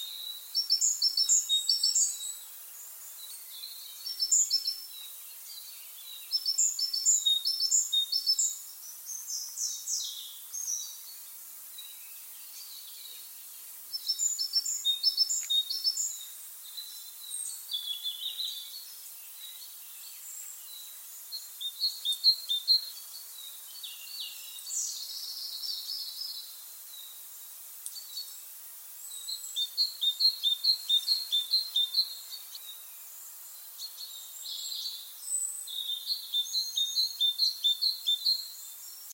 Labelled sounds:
Great Tit (Parus major)
- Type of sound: song